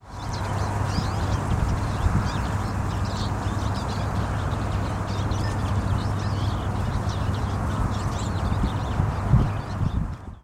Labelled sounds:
Twite (Linaria flavirostris)
- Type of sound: song
- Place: Bleiswijk, Lansingerland, Zuid-Holland, Netherlands
- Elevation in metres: -10
- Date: 2017-02-15 14:30